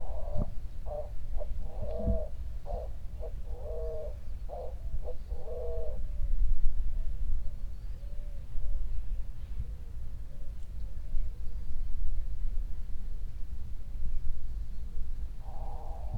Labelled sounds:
Spot-winged Pigeon (Patagioenas maculosa)
- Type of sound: song
- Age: adult
- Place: Departamento Colón, Entre Ríos, Argentina
- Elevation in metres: 30
- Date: 2020-07-15 17:00